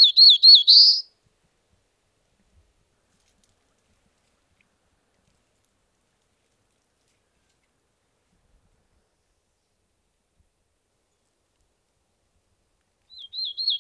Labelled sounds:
Black-throated Blue Warbler (Setophaga caerulescens)
- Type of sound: song